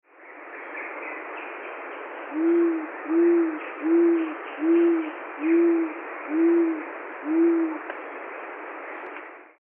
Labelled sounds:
Lemon Dove (Columba larvata)
- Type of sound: call
- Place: Gwassi Hills, Kenya
- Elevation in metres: 1850
- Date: 2014-11-04 10:00